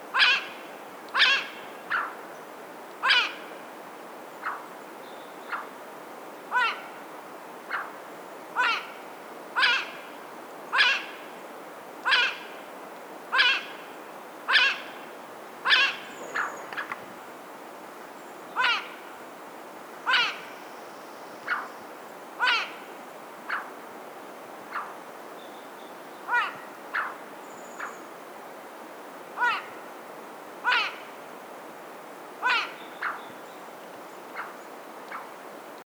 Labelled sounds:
Verreaux's Monal-Partridge (Tetraophasis obscurus)
- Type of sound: song